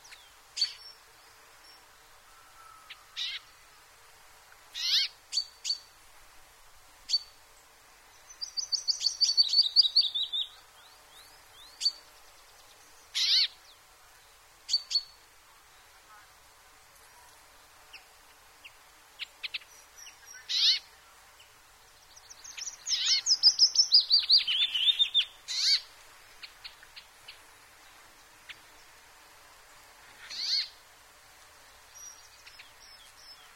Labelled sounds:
Brambling (Fringilla montifringilla)
- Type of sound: call